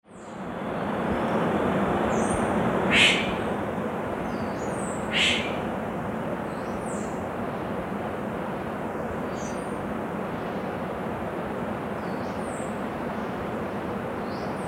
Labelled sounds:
Black-collared Jay (Cyanolyca armillata)
- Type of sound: call
- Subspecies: quindiuna
- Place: Napo: 4.5 km below Oyacachi, Ecuador
- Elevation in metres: 3060
- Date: 1997-04-03 08:00